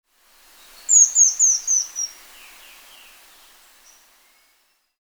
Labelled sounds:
Pin-tailed Manakin (Ilicura militaris)
- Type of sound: canto
- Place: Trilha do Tanque Grande, Brazil
- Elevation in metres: 1280
- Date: 2019-10-21 07:00